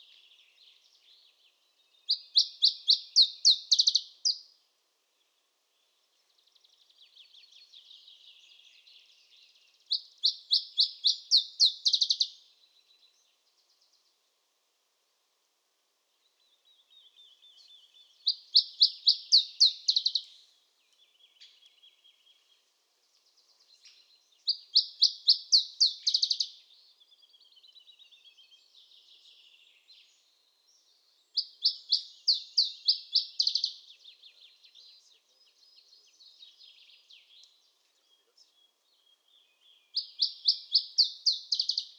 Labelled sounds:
Iberian Chiffchaff (Phylloscopus ibericus)
- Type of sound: song